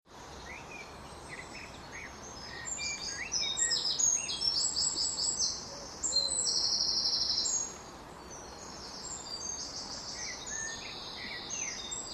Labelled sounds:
Eurasian Wren (Troglodytes troglodytes)
- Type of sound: song
- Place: Genneper Parken, Eindhoven, Noord-Brabant, Netherlands
- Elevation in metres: 20
- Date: 2018-06-18 07:23